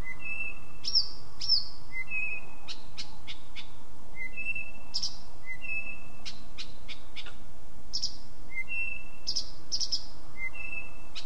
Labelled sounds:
Blyth's Reed Warbler (Acrocephalus dumetorum)
- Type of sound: song